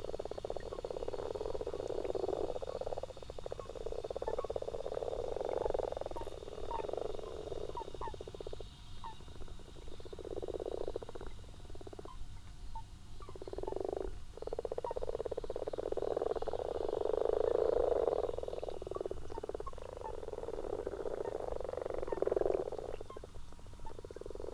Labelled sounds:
Common Frog (Rana temporaria)
- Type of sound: advertisement call